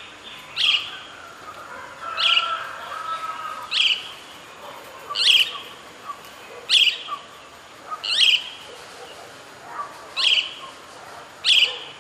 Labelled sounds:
Boat-billed Flycatcher (Megarynchus pitangua)